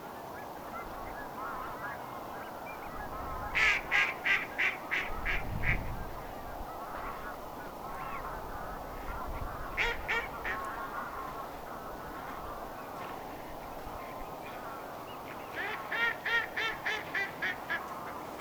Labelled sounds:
Mallard (Anas platyrhynchos)
- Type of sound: call
- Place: RSPB Otmoor -- First Screen, Oxfordshire, England, United Kingdom
- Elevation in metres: 60
- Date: 2021-12-11 8:15
- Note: Bird or birds calling from a pond. Cloudy morning. No edits